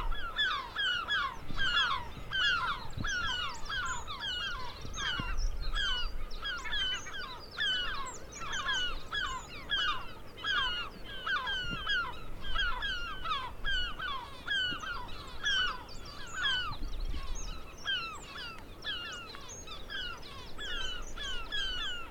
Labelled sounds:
European Herring Gull (Larus argentatus)